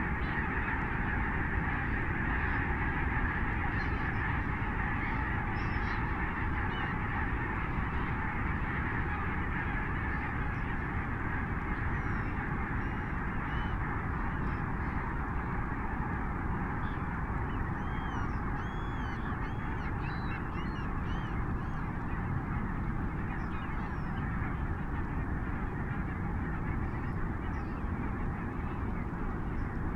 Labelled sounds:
Pink-footed Goose (Anser brachyrhynchus)